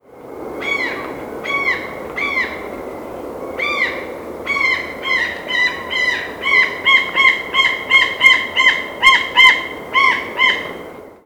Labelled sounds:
Brown Jay (Psilorhinus morio)
- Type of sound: dawn song, song
- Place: Santuario Bosque de Niebla, Mexico
- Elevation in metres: 1400
- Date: 2016-03-31 06:05